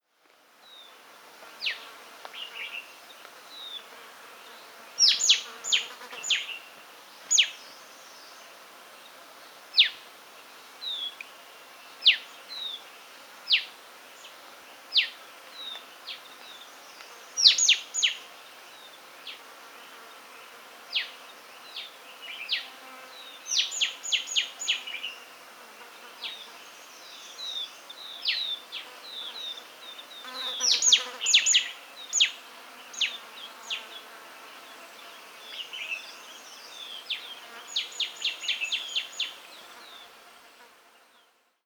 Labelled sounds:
Mountain Bulbul (Ixos mcclellandii)
- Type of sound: call
- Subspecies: tickelli
- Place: KM34.5 Ridge Fork, Doi Inthanon National Park, Thailand
- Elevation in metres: 1600
- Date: 2021-03-25 12:30
- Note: A crab-apple or cherry tree with ripe fruit filled with frugivores